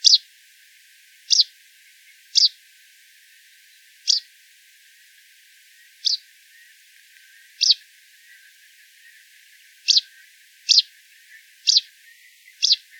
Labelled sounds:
Violet-eared Waxbill (Granatina granatina)
- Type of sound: alarm call
- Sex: male
- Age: adult
- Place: City of Matlosana, Southern DC, North West, South Africa
- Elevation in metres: 1400
- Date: 2020-08-01 07:30
- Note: Bird calling from scrub alongside road